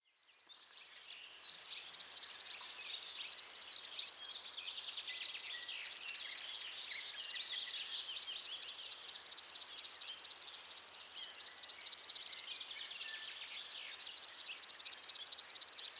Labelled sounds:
River Warbler (Locustella fluviatilis)
- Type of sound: song
- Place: Valmaotsa, Tartu, Tartu maakond, Estonia
- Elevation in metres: 40
- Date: 2021-05-28 08:30